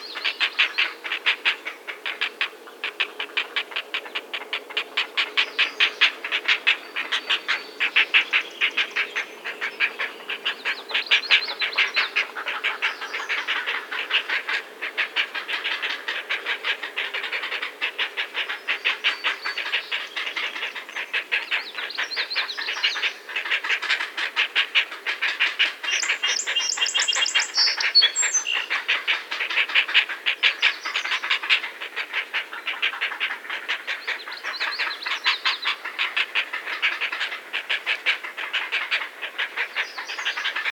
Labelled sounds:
Great Blue Heron (Ardea herodias)
- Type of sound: call